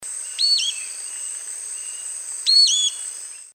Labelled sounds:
Brown Jacamar (Brachygalba lugubris)
- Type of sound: call
- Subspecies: naumburgae
- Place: Serra dos Carajás. Rio Itacaiúnas, Brazil
- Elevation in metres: 170
- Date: 2005-10-27 16:30
- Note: Open area in terra firme forest.Two birds perched in a cecropia